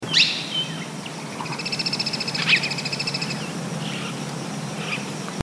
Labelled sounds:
Brown-capped Pygmy Woodpecker (Yungipicus nanus)
- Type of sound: song
- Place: Melghat Tiger Reserve, Maharashtra, India
- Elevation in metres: 650
- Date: 2013-01-31 06:45